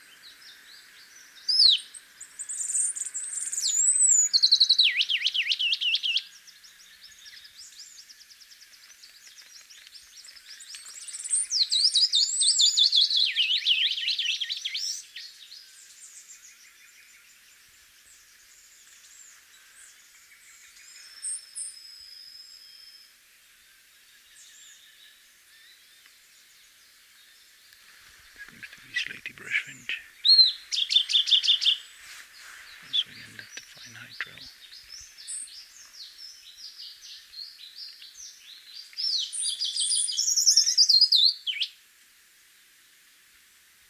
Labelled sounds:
Slaty Brushfinch (Atlapetes schistaceus)
- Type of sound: song